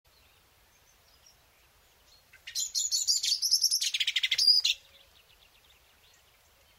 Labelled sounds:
Common Blackbird (Turdus merula)
- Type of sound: alarm call
- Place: Córdoba, Córdoba, Andalucía, Spain
- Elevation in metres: 180
- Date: 2018-02-22
- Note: grabado en puente sobre río de sierra